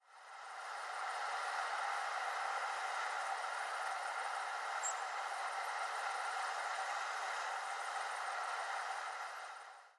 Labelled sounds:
Goldcrest (Regulus regulus)
- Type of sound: nocturnal flight call
- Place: Landsort, Nynäshamn Municipality, Stockholms län, Sweden
- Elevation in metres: 10
- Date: 2021-09-11 02:00